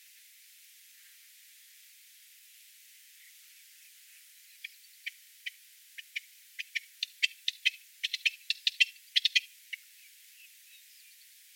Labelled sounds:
Rock Partridge (Alectoris graeca)
- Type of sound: song